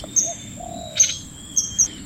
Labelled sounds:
Cerulean Kingfisher (Alcedo coerulescens)
- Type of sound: call
- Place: Legonkulon, Subang, Jawa Barat, Indonesia
- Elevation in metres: 10
- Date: 2014-09-25 08:30